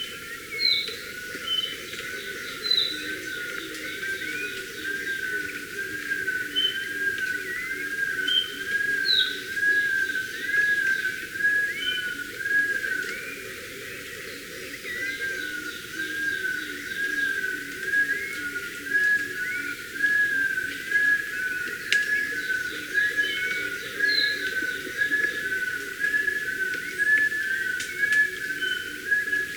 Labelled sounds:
Barred Long-tailed Cuckoo (Cercococcyx montanus)
- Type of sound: song